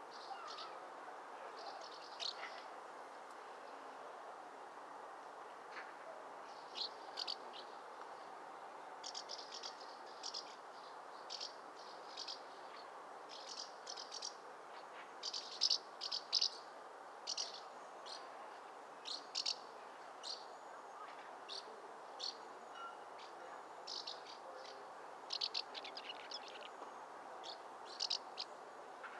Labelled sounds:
Common House Martin (Delichon urbicum)
- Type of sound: flight call